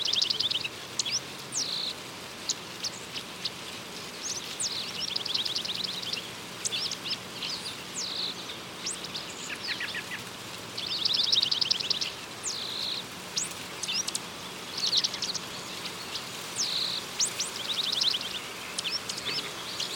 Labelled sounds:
Dark-eyed Junco (Junco hyemalis)
- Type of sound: call, song
- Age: adult
- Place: Brookline, Hillsborough County, New Hampshire, United States
- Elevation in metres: 70
- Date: 2021-02-27 12:30